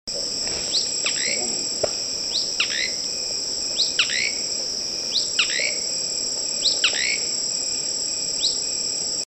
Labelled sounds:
Blue-crowned Manakin (Lepidothrix coronata)
- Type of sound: song
- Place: Bosque de Tapir - Puerto Santander, Amazonas, Colombia
- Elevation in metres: 260
- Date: 2022-02-18 14:00